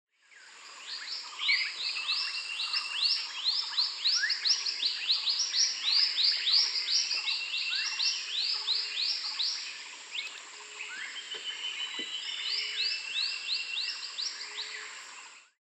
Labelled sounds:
Scarlet Minivet (Pericrocotus speciosus)
- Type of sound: song
- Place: Manas National Park, Assam, India
- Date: 2018-04-08 16:00